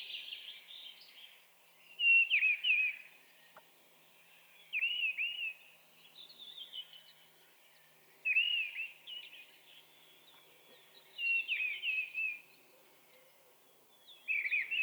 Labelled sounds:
Mistle Thrush (Turdus viscivorus)
- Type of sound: song